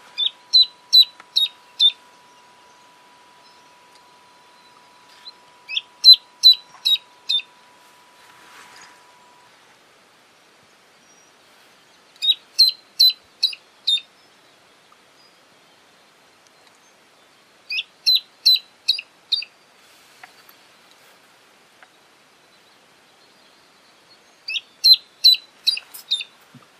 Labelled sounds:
Freckle-breasted Thornbird (Phacellodomus striaticollis)
- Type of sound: song